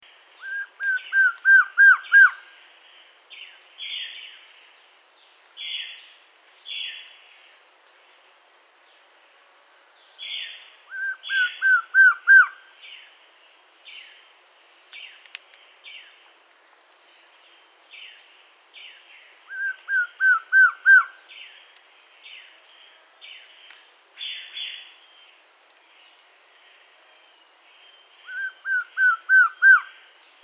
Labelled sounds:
Masked Trogon (Trogon personatus)
- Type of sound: song
- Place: Abra Maruncunca, Puno, Peru
- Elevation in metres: 2050
- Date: 2009-11-08 12:30